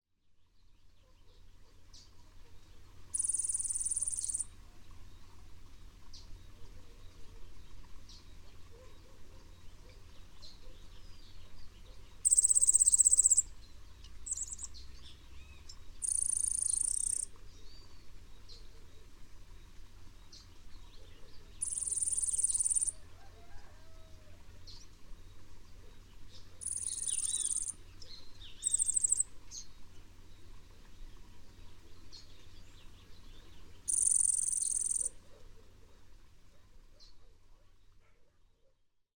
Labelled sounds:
Yellow-faced Grassquit (Tiaris olivaceus)
- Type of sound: song
- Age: adult
- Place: San Augustin Etla, camino al bosque, Mexico
- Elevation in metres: 1900
- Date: 2013-08-13 14:00